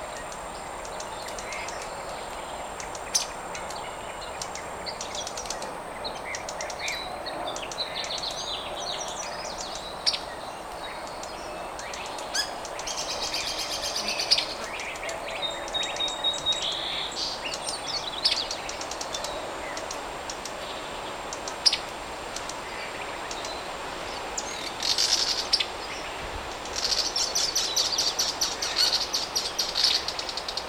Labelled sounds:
Green Kingfisher (Chloroceryle americana)